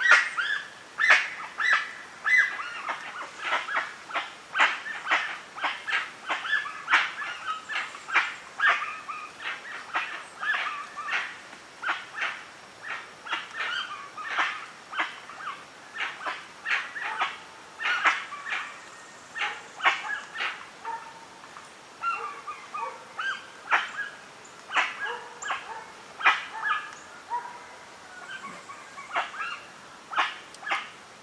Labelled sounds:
Yungas Guan (Penelope bridgesi)